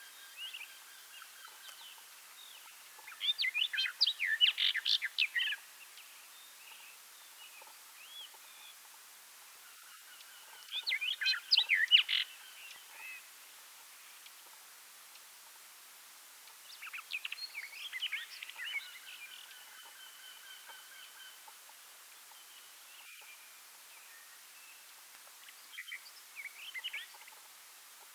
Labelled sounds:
Barred Warbler (Curruca nisoria)
- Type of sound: song